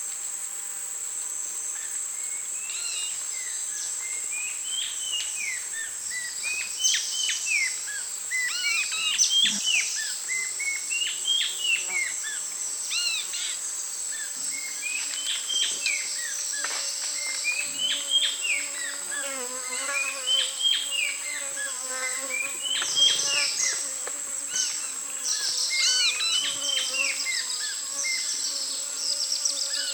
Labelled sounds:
Amazonian Streaked Antwren (Myrmotherula multostriata)